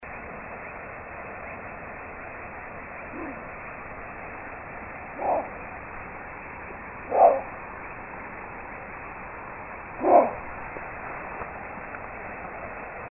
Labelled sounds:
Great Potoo (Nyctibius grandis)
- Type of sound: call
- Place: Finca San Jorge, Morelia/Caquetá, Colombia
- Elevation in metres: 240
- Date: 2021-03-05 21:30